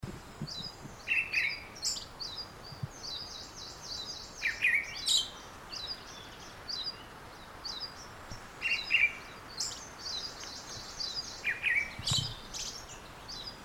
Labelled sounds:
Grey-sided Thrush (Turdus feae)
- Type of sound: song
- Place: Lingshan Scenic Area, Beijing, China
- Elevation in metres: 1500
- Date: 2022-06-16 11:00